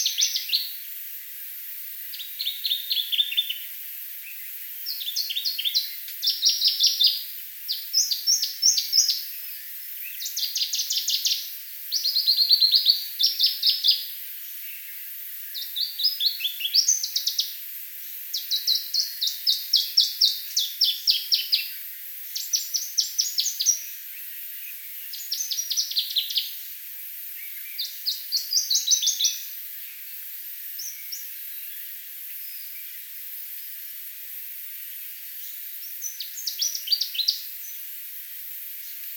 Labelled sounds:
Brown Woodland Warbler (Phylloscopus umbrovirens)
- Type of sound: song
- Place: Morungole Forest Reserve, Kaabong District, Northern Region, Uganda
- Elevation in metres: 2500
- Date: 2016-07-30 07:40